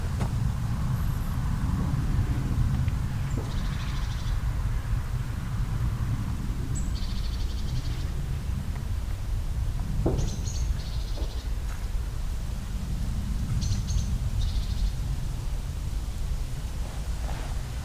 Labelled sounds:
Great Tit (Parus major)
- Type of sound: call
- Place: Wouwse Plantage, Roosendaal, Noord-Brabant, Netherlands
- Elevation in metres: 10
- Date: 2020-09-04 14:01